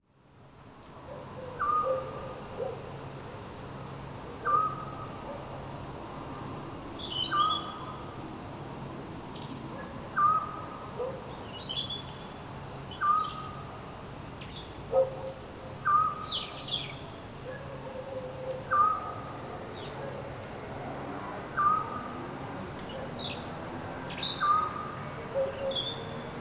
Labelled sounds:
Eurasian Scops Owl (Otus scops)
- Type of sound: song
- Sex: male
- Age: adult
- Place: Rossano (near Rossano Stazione), Provincia di Cosenza, Calabria, Italy
- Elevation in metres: 100
- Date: 2022-10-18 00:59